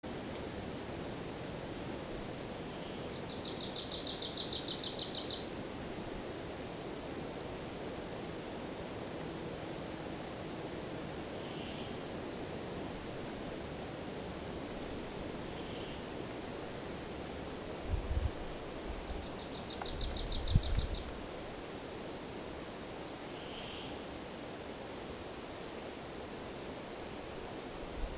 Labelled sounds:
Arctic Warbler (Phylloscopus borealis)
- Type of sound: song
- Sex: male
- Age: adult
- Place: Momskiy Natsional'nyy Ulus, Sakha Republic, Russian Federation
- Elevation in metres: 440
- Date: 2021-06-10 09:00